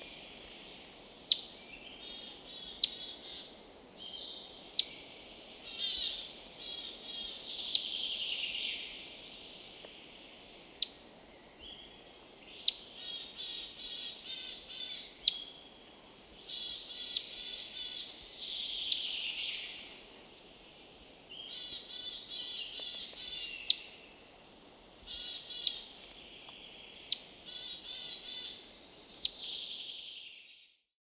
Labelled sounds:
Collared Flycatcher (Ficedula albicollis)
- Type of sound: call